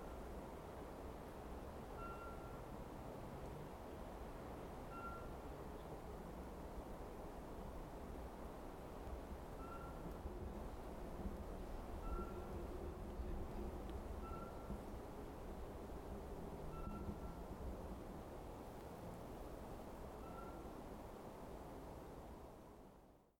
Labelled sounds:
Eurasian Pygmy Owl (Glaucidium passerinum)
- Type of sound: call